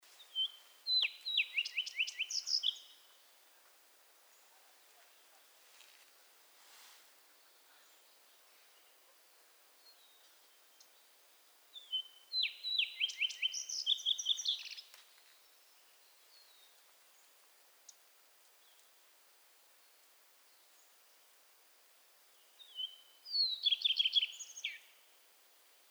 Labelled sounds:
Thick-billed Fox Sparrow (Passerella megarhyncha)
- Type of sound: song
- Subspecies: stephensi
- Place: La Corona Arriba, Sierra San Pedro Martir, Baja California, Mexico
- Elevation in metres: 2500
- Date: 2012-08-17 18:39
- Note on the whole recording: 3rd recording of this individual, that recording further divided, this being the 1st part; song in the evening late in the breeding season